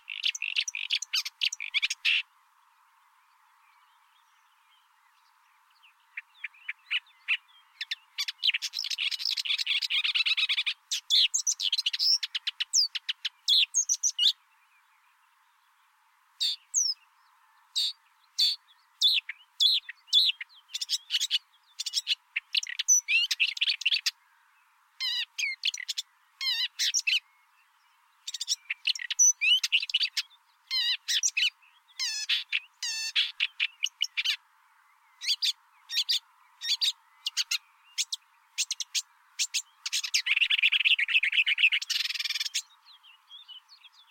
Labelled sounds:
Marsh Warbler (Acrocephalus palustris)
- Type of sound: song